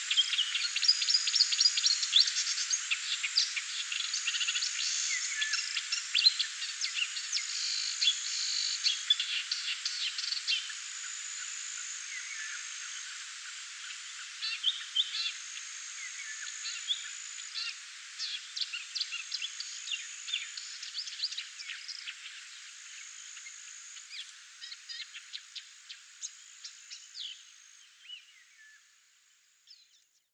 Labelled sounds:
Marsh Warbler (Acrocephalus palustris)